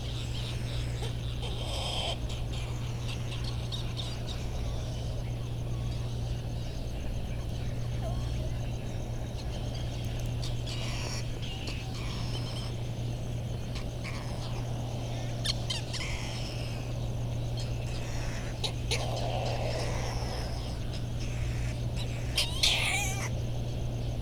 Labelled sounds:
Bonin Petrel (Pterodroma hypoleuca)